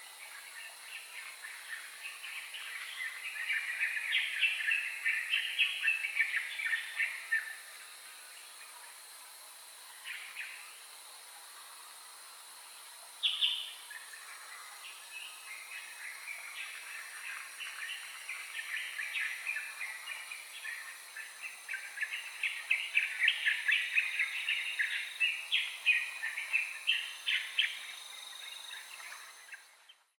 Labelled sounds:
Yellow-whiskered Greenbul (Eurillas latirostris)